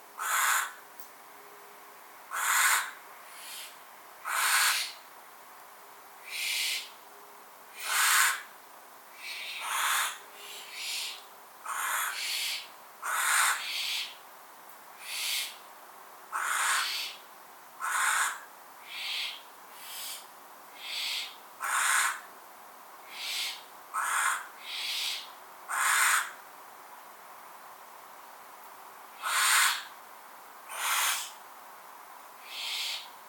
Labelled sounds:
Western Barn Owl (Tyto alba)